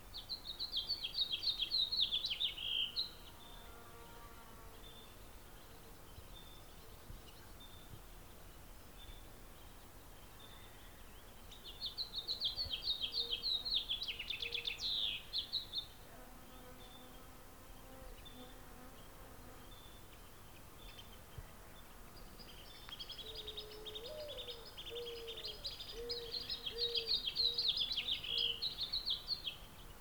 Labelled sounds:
House Finch (Haemorhous mexicanus)
- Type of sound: song